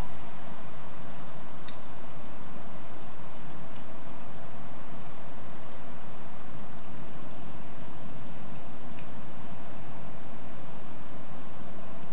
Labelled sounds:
Tawny Owl (Strix aluco)